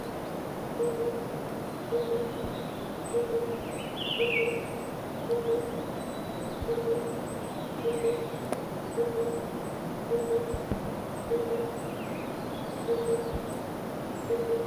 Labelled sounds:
Oriental Cuckoo (Cuculus optatus)
- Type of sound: song
- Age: adult
- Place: Taiwan, Chiayi County, Taiwan Province
- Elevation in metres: 2900
- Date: 2019-06-19 08:31